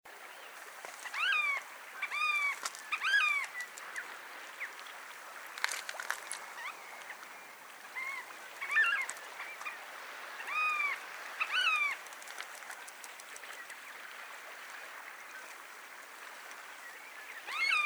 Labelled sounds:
Variable Oystercatcher (Haematopus unicolor)
- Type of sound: call
- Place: Akaroa, Canterbury, New Zealand
- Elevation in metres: 0
- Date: 2014-12-05 19:00
- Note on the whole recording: Alarm calls from a pair (one of which was probably the same bird as in XC207639) on a pebble beach. They were regularly resting on the ground, then standing and walking away from me before settling down again